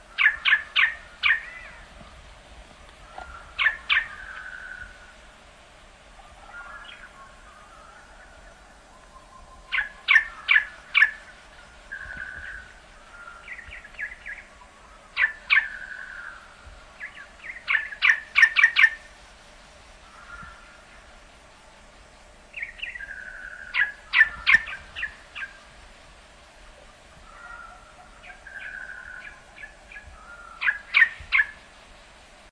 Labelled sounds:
Solitary Cacique (Cacicus solitarius)
- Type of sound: call